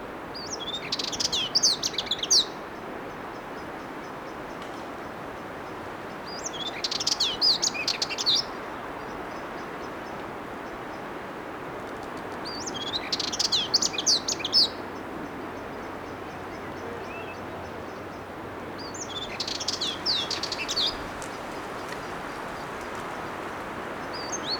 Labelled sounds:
Sardinian Warbler (Curruca melanocephala)
- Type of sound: song